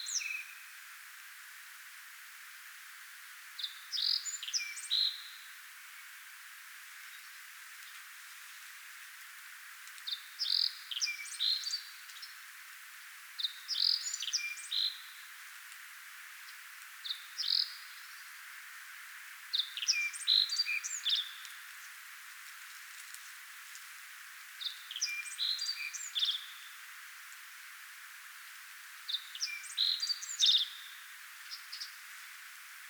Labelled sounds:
Black-faced Bunting (Emberiza spodocephala)
- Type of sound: song